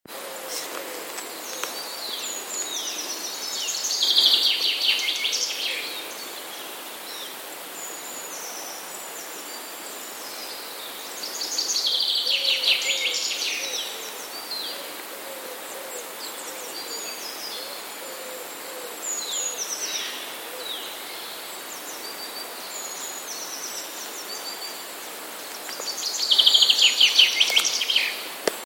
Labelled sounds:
Common Chaffinch (Fringilla coelebs)
- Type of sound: song
- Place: Wolfshain, Germany
- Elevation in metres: 140
- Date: 2014-03-30 11:00